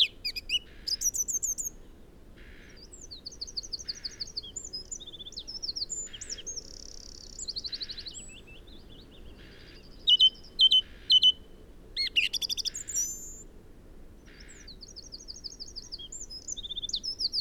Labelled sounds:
Song Thrush (Turdus philomelos)
- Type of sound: song